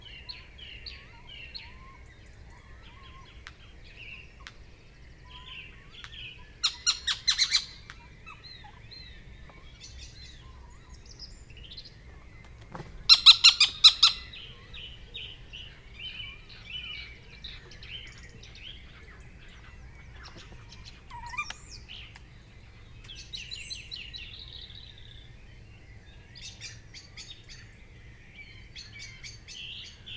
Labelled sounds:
Little Owl (Athene noctua)
- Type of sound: call
- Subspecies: vidalii
- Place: Ryedale District, (near Helperthorpe), North Yorkshire, England, United Kingdom
- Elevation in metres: 70
- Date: 2019-04-19 05:16